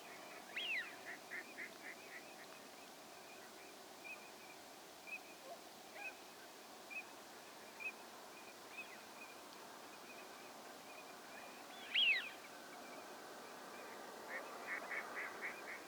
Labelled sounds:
Eurasian Wigeon (Mareca penelope)
- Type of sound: nocturnal flight call
- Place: Radonvilliers, Aube, Grand Est, France
- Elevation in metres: 140
- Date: 2022-01-01 00:00